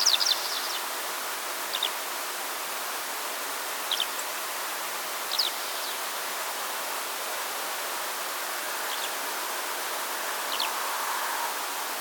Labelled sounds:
Eurasian Skylark (Alauda arvensis)
- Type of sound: nocturnal flight call